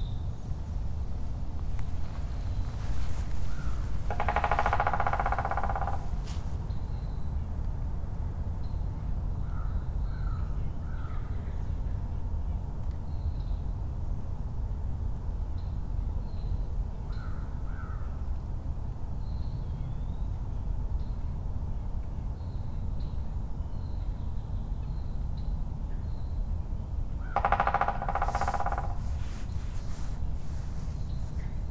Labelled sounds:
Pileated Woodpecker (Dryocopus pileatus)
- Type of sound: drumming